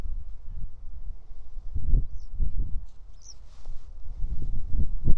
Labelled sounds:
Western Yellow Wagtail (Motacilla flava)
- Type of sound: call, flight call
- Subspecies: feldegg
- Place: Paphos, Paphos, Cyprus
- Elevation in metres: 0
- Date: 2023-04-03 11:30